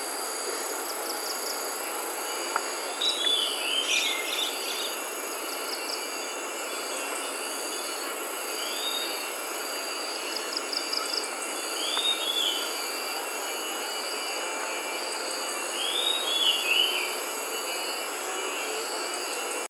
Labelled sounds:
Bar-bellied Cuckooshrike (Coracina striata)
- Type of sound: call